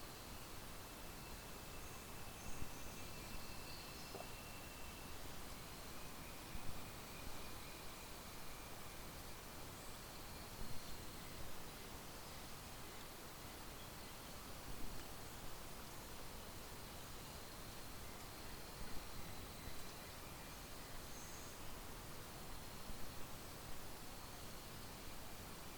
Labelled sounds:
Western Parotia (Parotia sefilata)
- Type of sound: song